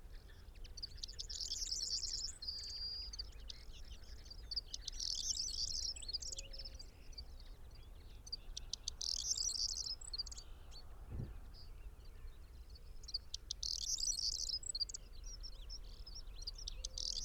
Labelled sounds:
Corn Bunting (Emberiza calandra)
- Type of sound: song